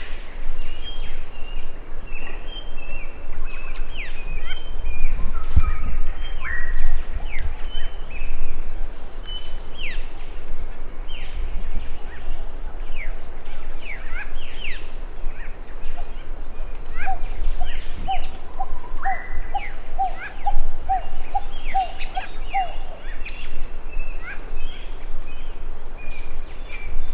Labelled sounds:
Bar-shouldered Dove (Geopelia humeralis)
- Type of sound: song
- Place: Wooroonooran, Cairns Regional, Queensland, Australia
- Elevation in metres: 360
- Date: 2010-10-12 08:30
- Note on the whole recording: Many other birds are also calling